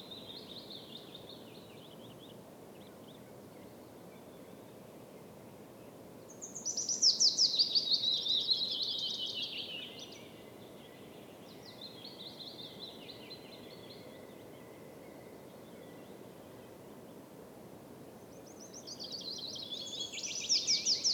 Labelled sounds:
Willow Warbler (Phylloscopus trochilus)
- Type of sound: song